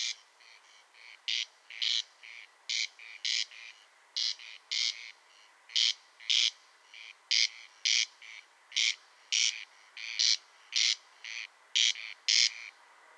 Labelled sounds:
Corn Crake (Crex crex)
- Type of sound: song